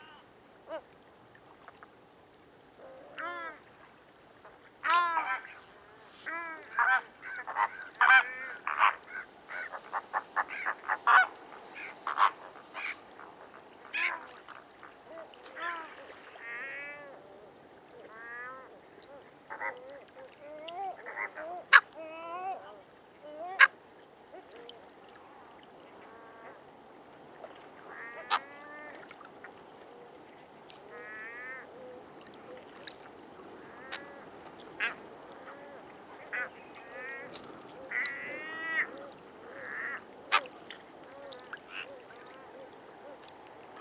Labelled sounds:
Yellow-legged Gull (Larus michahellis)
- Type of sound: call